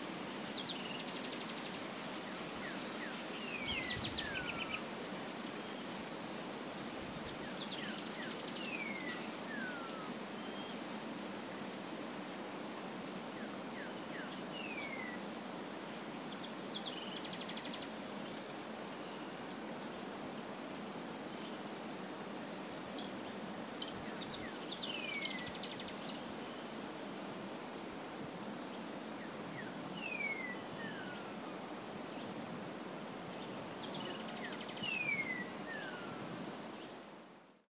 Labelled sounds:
Yellow-browed Sparrow (Ammodramus aurifrons)
- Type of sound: song